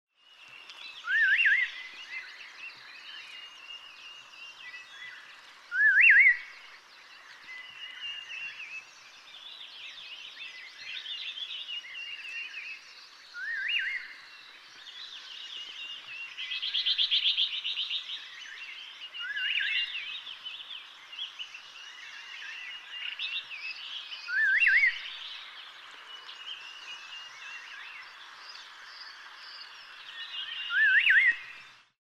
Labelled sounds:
Assam Laughingthrush (Trochalopteron chrysopterum)
- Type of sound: song
- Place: Shilong - Cherrapunjee rd, Meghalaya, India
- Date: 2018-03-28 06:00